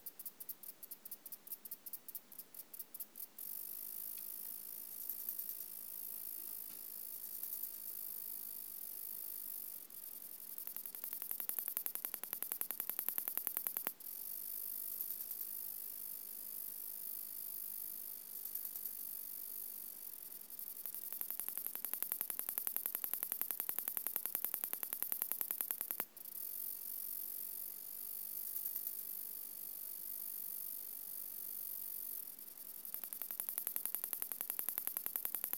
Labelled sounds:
Pacific Ducetia (Ducetia japonica)
- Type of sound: calling song